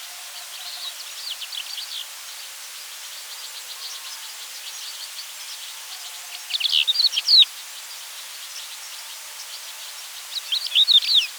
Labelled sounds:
Thekla's Lark (Galerida theklae)